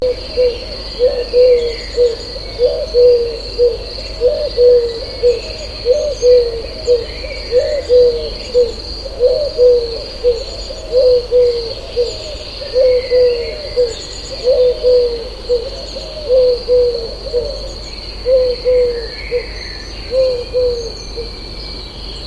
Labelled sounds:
Eurasian Collared Dove (Streptopelia decaocto)
- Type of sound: call
- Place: Kiskunlacháza, Pest County, Hungary
- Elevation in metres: 100
- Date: 2016-05-20 19:45
- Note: Recording was made in a park at Hotel Apaj